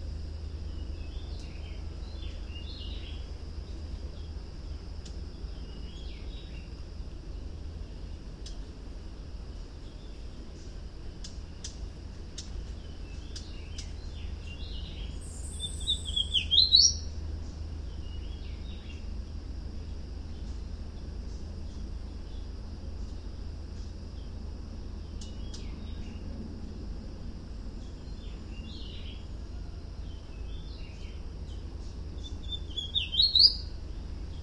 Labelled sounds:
Golden-crowned Warbler (Basileuterus culicivorus)
- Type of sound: song